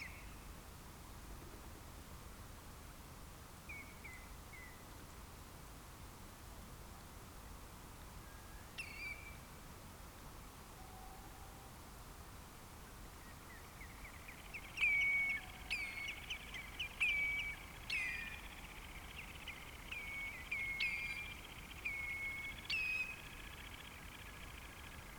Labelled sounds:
Common Redshank (Tringa totanus)
- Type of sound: call